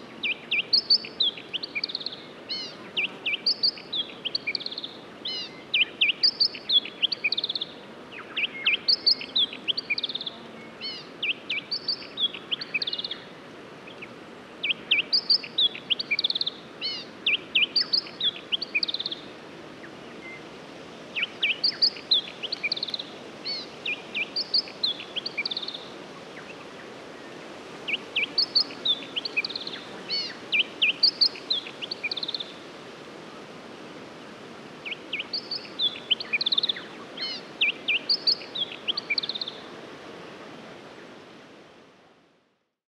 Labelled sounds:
Striated Fieldwren (Calamanthus fuliginosus)
- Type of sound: song